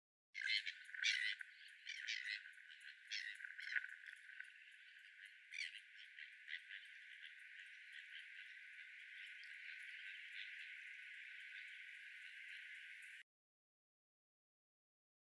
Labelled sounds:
Greater Crested Tern (Thalasseus bergii)
- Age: adult
- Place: Ocean Beach, Shire of Denmark, Western Australia, Australia
- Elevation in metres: 10
- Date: 2020-12-11 17:00
- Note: Recording not modified significantly, apart from some removal of background noise (wind etc.). Two birds flying, recorded while flying